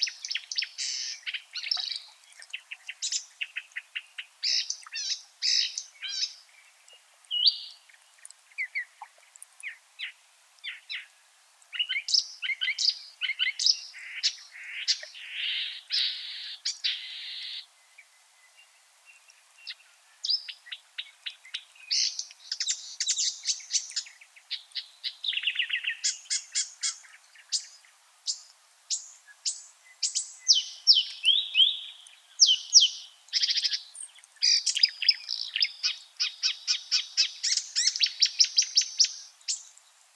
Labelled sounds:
Marsh Warbler (Acrocephalus palustris)
- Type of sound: song